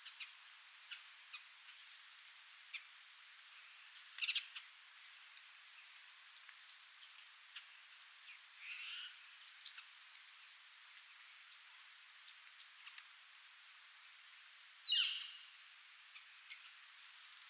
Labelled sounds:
Western Bluebird (Sialia mexicana)
- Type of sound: call